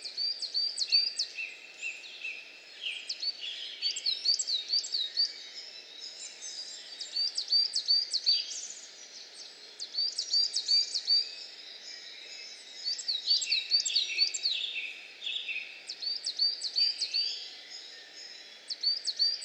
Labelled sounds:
Coal Tit (Periparus ater)